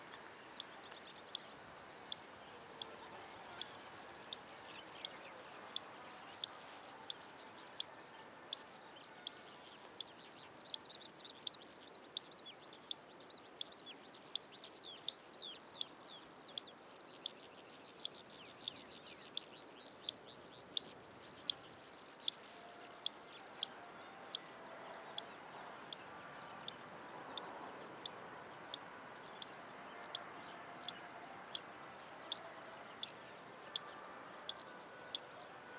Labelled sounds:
Zitting Cisticola (Cisticola juncidis)
- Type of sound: song
- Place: Amarapura, Mandalay, Myanmar
- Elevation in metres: 70
- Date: 2019-10-25 11:17